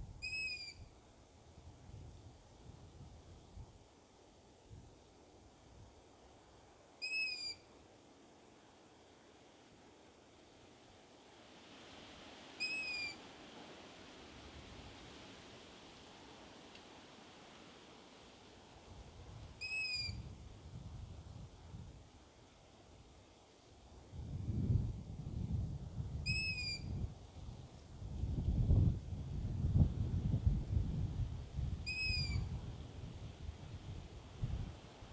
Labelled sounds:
Long-eared Owl (Asio otus)
- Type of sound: call